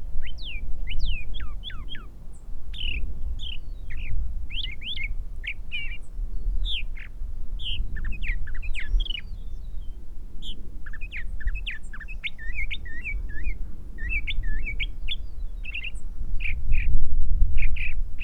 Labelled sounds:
Northern Mockingbird (Mimus polyglottos)
- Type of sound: song